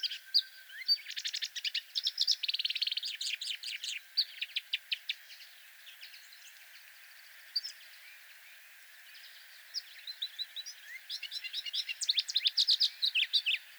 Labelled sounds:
Lawrence's Goldfinch (Spinus lawrencei)